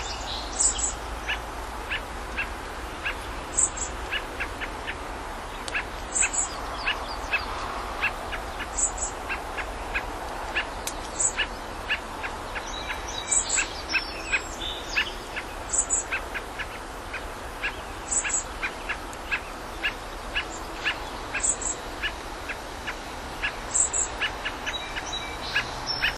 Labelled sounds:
American Robin (Turdus migratorius)